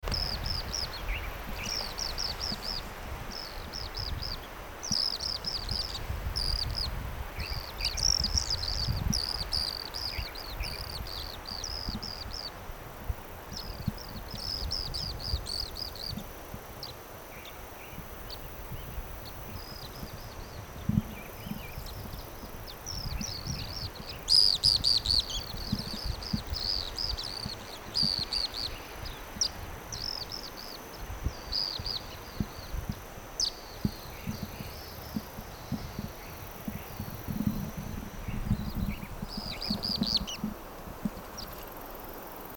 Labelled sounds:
Grey-rumped Swift (Chaetura cinereiventris)
- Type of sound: call
- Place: Parque do Zizo, Sao Paulo State, Brazil
- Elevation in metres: 630
- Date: 2009-04-26 10:00
- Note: Many individuals